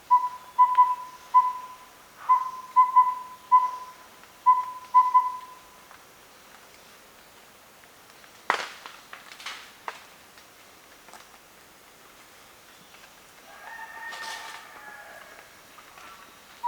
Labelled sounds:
Collared Owlet (Taenioptynx brodiei)
- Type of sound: song